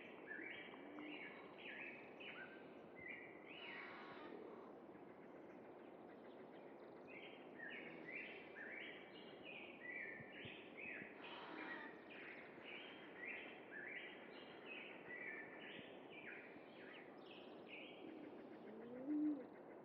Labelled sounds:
Band-tailed Pigeon (Patagioenas fasciata)
- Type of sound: song